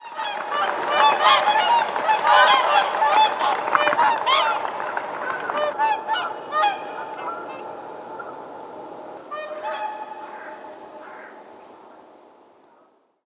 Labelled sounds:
Whooper Swan (Cygnus cygnus)
- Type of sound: flight call
- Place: Östersundom, Helsinki, Uusimaa, Finland
- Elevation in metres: 10
- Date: 2020-10-24 8:30
- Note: A small flock rising to flight at sunrise